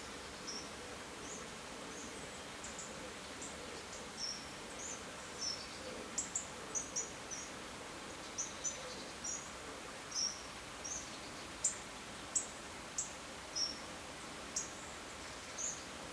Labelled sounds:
Hawfinch (Coccothraustes coccothraustes)
- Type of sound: call, song
- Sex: male
- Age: adult
- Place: Aichtal, Stuttgart, Baden-Württemberg, Germany
- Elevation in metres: 380
- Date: 2024-02-29 09:30